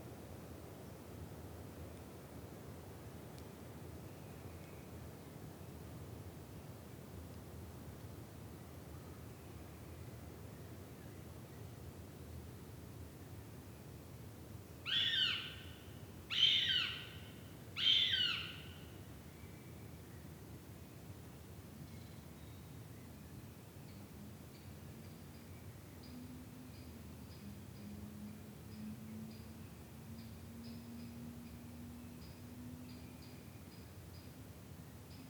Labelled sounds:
Northern Goshawk (Accipiter gentilis)